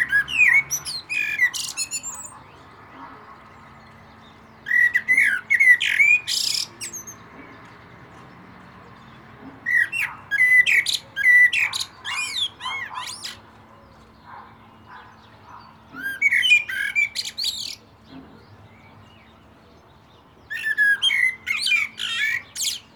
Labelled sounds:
Common Blackbird (Turdus merula)
- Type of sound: song